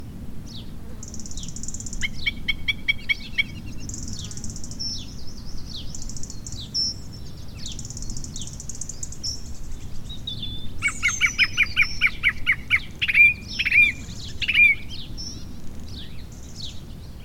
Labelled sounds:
Song Thrush (Turdus philomelos)
- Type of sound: song
- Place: Honddu Isaf (near Sarnau), Powys, Wales, United Kingdom
- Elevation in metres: 300
- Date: 2017-06-20 11:00
- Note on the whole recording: This recording is unedited apart from being cut from a longer recording. The bird I suspect was in a Silver Birch above the recorder (Olympus LS11, built in mics) which was on short tripod (3 inches) on lawn. Time was late morning approximately (I just set the recorder and left it)